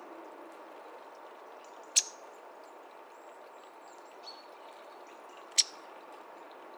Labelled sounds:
Cetti's Warbler (Cettia cetti)
- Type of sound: call
- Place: Marais de Mousterlin, France
- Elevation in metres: 10
- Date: 2023-12-15 09:30
- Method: in the hand